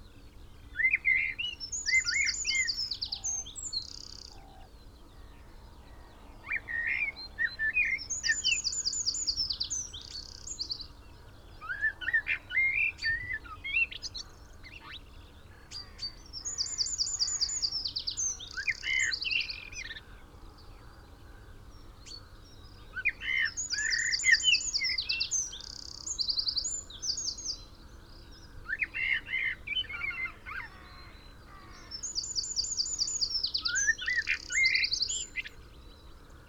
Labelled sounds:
Common Blackbird (Turdus merula)
- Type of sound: song